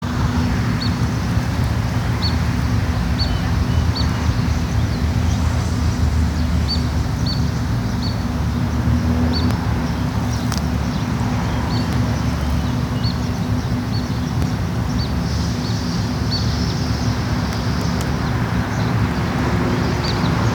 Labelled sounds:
Black-winged Stilt (Himantopus himantopus)
- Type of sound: call
- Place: Tambon Lahan, Amphoe Bang Bua Thong, Chang Wat Nonthaburi, Thailand
- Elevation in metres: 0
- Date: 2018-02-04 12:30